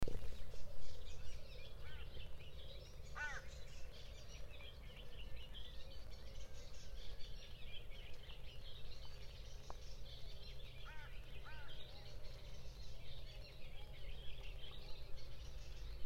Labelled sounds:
Hooded Crow (Corvus cornix)
- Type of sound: call, flight call
- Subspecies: capellanus
- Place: Khuzestan Province, Iran
- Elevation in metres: 50
- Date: 2019-04-22 19:44